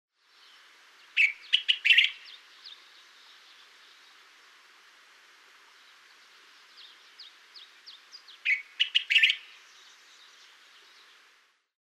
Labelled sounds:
Cape Bulbul (Pycnonotus capensis)
- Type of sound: song
- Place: Kransvleipoort, Clanwilliam, Western Cape, South Africa
- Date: 2017-09-23 08:30